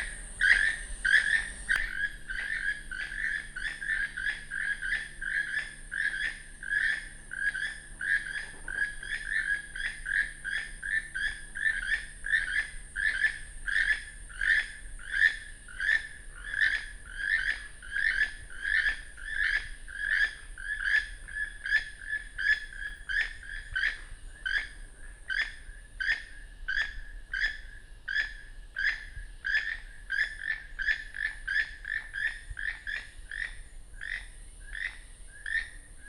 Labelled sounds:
Keel-billed Toucan (Ramphastos sulfuratus)
- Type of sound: song